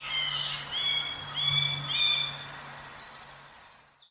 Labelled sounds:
Middle Spotted Woodpecker (Dendrocoptes medius)
- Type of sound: call
- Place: Heiligenberganlage, Heidelberg, Germany
- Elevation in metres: 400
- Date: 2023-05-02 10:07